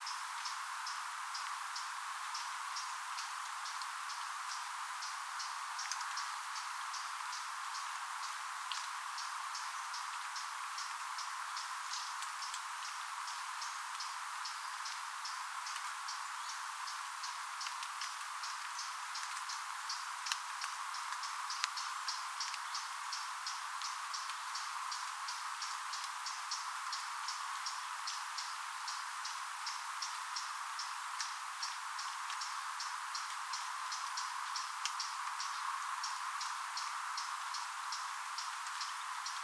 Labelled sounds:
Eurasian Blackcap (Sylvia atricapilla)
- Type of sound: alarm call
- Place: Siebentischwald, Augsburg, Bavarian Swabia, Bavaria, Germany
- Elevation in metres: 500
- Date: 2014-09-17 10:30